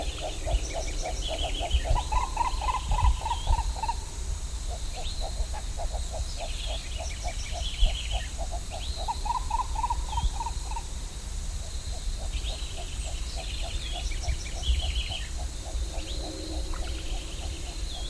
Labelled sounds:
Amazonian Scrub Flycatcher (Sublegatus obscurior)
- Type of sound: song
- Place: 30km SW Alta Floresta, MT, Brazil
- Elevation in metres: 280
- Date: 2005-09-13 09:00